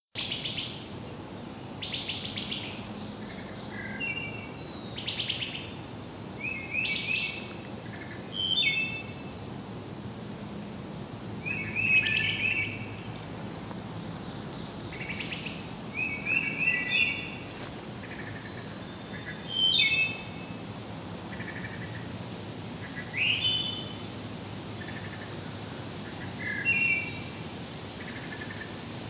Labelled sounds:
Wood Thrush (Hylocichla mustelina)
- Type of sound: call, song
- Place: Millbury, Worcester, Massachusetts, United States
- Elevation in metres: 180
- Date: 2013-06-22 07:45
- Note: Very vocal